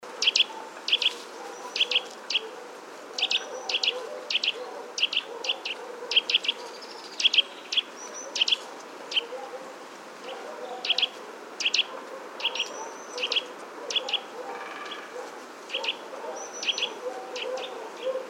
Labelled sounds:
Eurasian Nuthatch (Sitta europaea)
- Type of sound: call
- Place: Joanetes, La Garrotxa, Catalunya, Spain
- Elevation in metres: 550
- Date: 2014-12-30 10:00